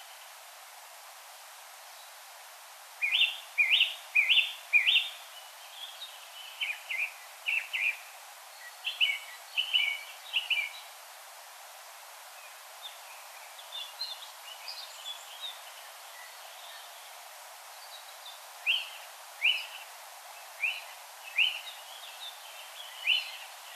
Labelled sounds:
Song Thrush (Turdus philomelos)
- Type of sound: song